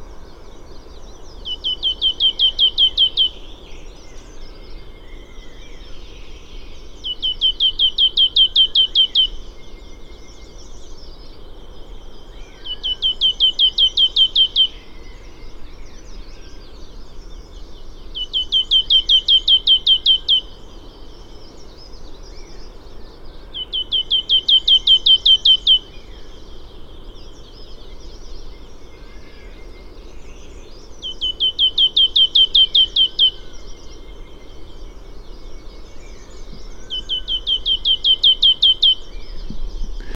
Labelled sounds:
Chestnut-vented Nuthatch (Sitta nagaensis)
- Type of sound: song
- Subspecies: grisiventris
- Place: Lang Bian mountain reserve, Lâm Đồng, Vietnam
- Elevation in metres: 1800
- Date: 2017-02-08 05:58